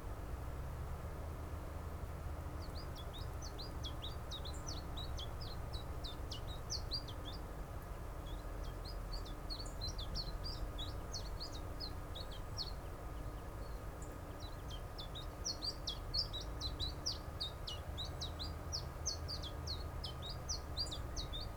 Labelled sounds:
Common Chiffchaff (Phylloscopus collybita)